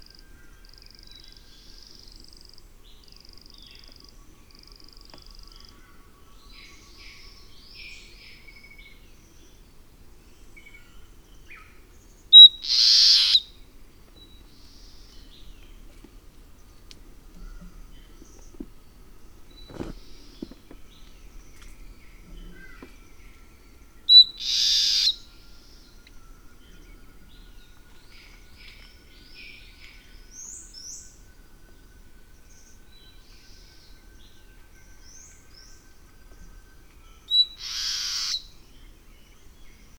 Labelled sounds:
Ochre-rumped Antbird (Drymophila ochropyga)
- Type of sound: song